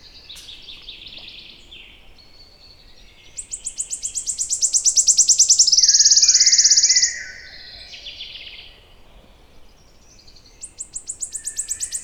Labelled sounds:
Wood Warbler (Phylloscopus sibilatrix)
- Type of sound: song